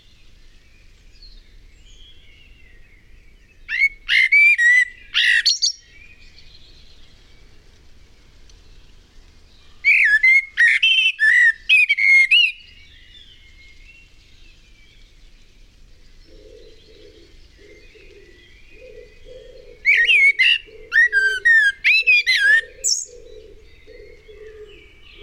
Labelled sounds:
Common Blackbird (Turdus merula)
- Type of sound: song